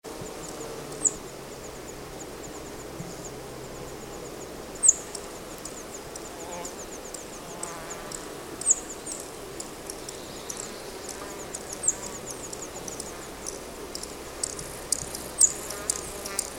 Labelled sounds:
Rock Bunting (Emberiza cia)
- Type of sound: call
- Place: San Giovanni in Fiore, Provincia di Cosenza, Calabria, Italy
- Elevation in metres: 1600
- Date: 2016-07-09 14:23